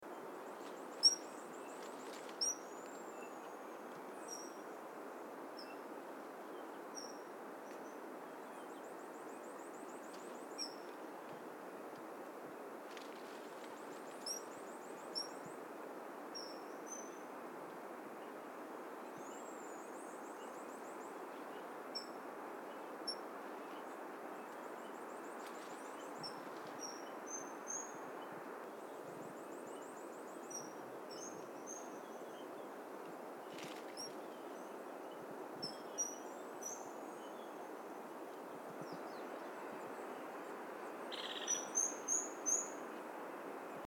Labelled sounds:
Hooded Mountain Tanager (Buthraupis montana)
- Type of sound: call
- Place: Concepcion, Junín, Peru
- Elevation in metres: 2900
- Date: 2013-10-05 16:26
- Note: Very soft calls during foraging (berries sp), few meters above me. Highpass 250Hz, volume up